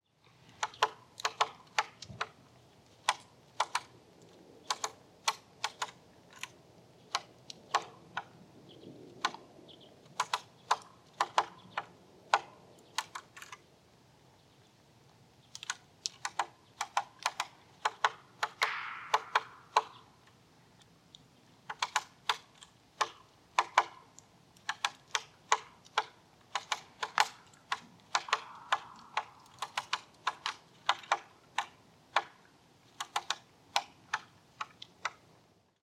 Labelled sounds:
Great Spotted Woodpecker (Dendrocopos major)
- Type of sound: pecking
- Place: Bäcksjön, Umeå, Västerbottens län, Sweden
- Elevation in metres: 70
- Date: 2023-12-21 08:30